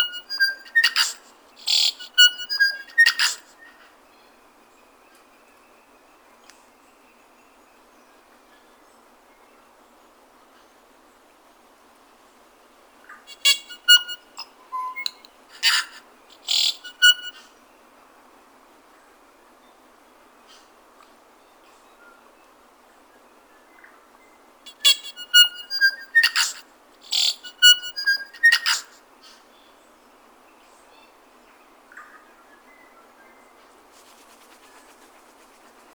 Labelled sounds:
Tui (Prosthemadera novaeseelandiae)
- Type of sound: song